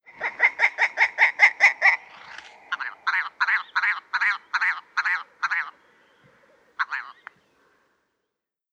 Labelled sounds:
Willow Ptarmigan (Lagopus lagopus)
- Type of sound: song
- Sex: male
- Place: Åsmyran, Umeå, Västerbottens län, Sweden
- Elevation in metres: 50
- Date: 2021-06-13 23:30